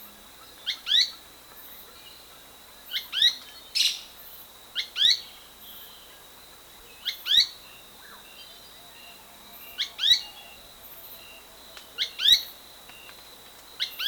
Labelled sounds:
Azara's Spinetail (Synallaxis azarae)
- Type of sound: song